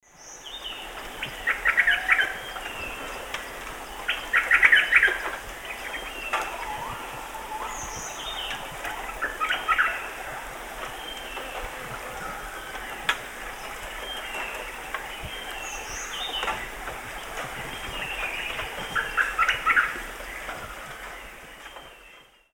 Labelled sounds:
Stripe-throated Bulbul (Pycnonotus finlaysoni)
- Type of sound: song
- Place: Song Thai (Maharaj), Thung Yai Naresuan Wildlife Sanctuary, Thailand
- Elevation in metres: 480
- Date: 2015-04-12 11:30